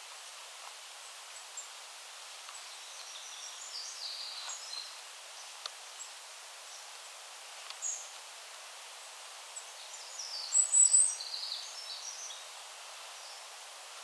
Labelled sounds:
Goldcrest (Regulus regulus)